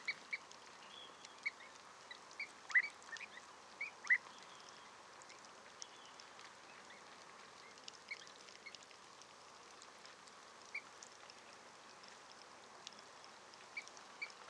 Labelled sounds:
Sanderling (Calidris alba)
- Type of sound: call
- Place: Île-de-Sein, Finistère, Bretagne, France
- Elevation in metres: 0
- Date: 2020-08-31 07:00